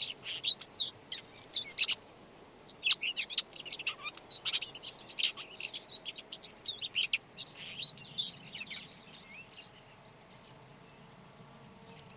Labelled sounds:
Red-backed Shrike (Lanius collurio)